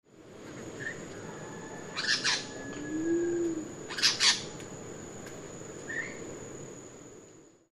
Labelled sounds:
Rarotonga Monarch (Pomarea dimidiata)
- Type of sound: call
- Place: Tengatangi, Atiu, Cook Islands, New Zealand
- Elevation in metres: 20
- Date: 2012-07-30 14:04
- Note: Two brown (or orange ) birds feeding in a patch of secondary forest on border to undisturbed coastal rainforest. Birds observed in same spot on several occasions, so very probably in breeding territory. Recording equipment: Telinga Pro 7 Stereo Dat Mic, Sound Devices 702